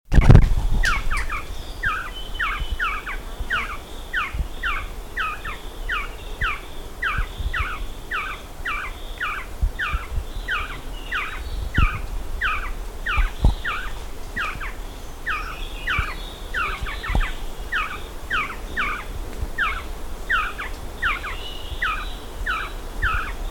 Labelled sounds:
White-booted Racket-tail (Ocreatus underwoodii)